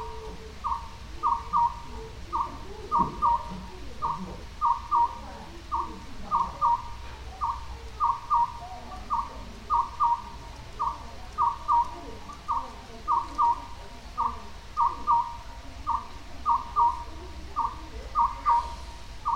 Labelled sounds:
Oriental Scops Owl (Otus sunia)
- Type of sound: song